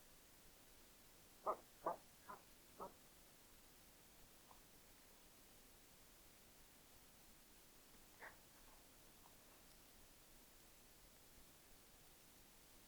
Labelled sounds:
Western Capercaillie (Tetrao urogallus)
- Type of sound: alarm call
- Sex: female
- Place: Grande-Rivière Château, Jura, Bourgogne-Franche-Comté, France
- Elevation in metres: 1100
- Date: 2021-03-31 07:00